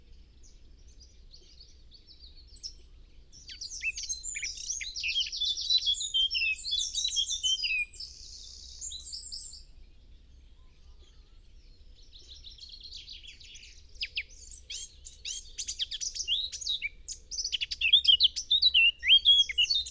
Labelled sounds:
Eurasian Blackcap (Sylvia atricapilla)
- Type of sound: song
- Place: Mendip District (near Westhay), Somerset, England, United Kingdom
- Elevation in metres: 0
- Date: 2017-05-13 06:31